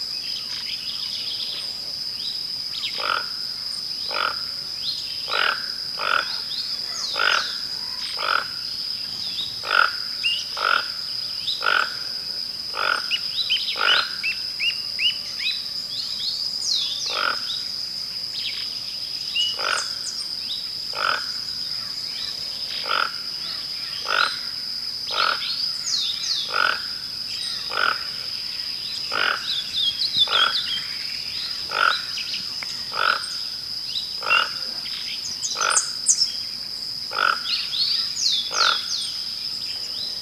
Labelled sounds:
Toco Toucan (Ramphastos toco)
- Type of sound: song